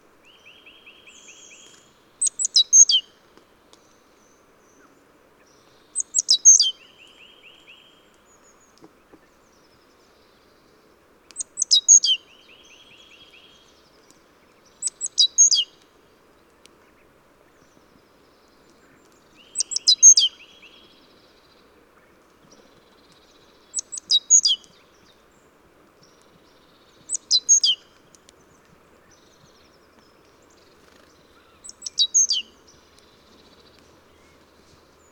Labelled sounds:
Great Tit (Parus major)
- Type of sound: song